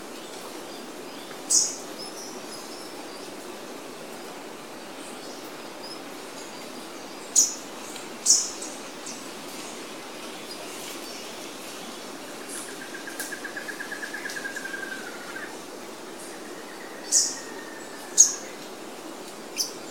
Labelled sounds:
Chestnut-capped Warbler (Basileuterus delattrii)
- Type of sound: call
- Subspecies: actuosus
- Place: Isla Coiba, Panama
- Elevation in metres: 10
- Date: 2019-07-08 10:45
- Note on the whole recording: Contact calls from two or three different individuals foraging in a thicket at the edge of a mangrove